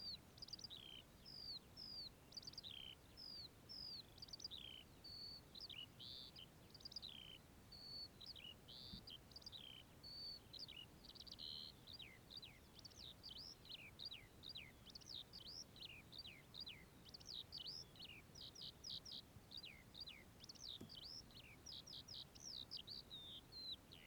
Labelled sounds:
Eurasian Skylark (Alauda arvensis)
- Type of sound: song
- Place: Gmina Piaski (near Lipie), gostyński, Wielkopolskie, Poland
- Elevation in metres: 130
- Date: 2021-07-18 05:45
- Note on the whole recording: Farmland. Wheat crop. Birds singing over Circus pygarus active nest with nestlings. Recorder Zoom H1n. No edit